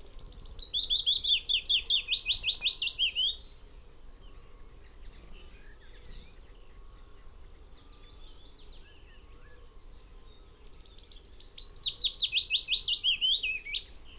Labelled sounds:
Willow Warbler (Phylloscopus trochilus)
- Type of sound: song